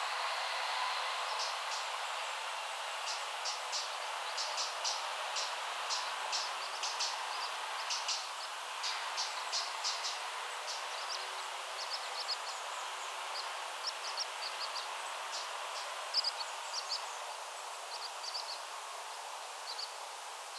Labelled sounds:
Goldcrest (Regulus regulus)